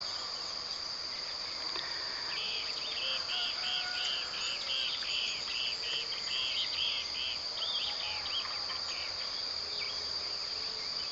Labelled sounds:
Yellow-bellied Elaenia (Elaenia flavogaster)
- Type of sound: call
- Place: Bolívar, Barinas, Venezuela
- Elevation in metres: 800
- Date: 2011-03-01 12:00